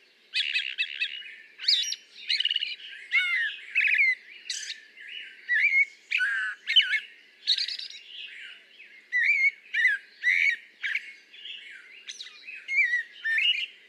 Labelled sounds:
Rufous-backed Thrush (Turdus rufopalliatus)
- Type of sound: song